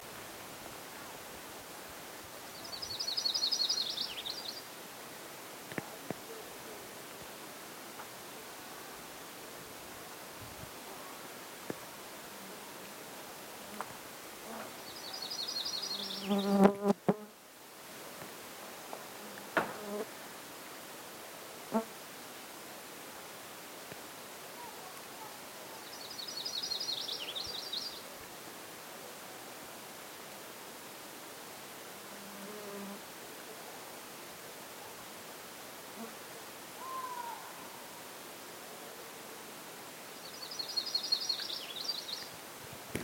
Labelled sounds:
Myrtle Warbler (Setophaga coronata)
- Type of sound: song
- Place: Algonquin Highlands, Haliburton County, Ontario, Canada
- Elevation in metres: 380
- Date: 2015-06-26 09:00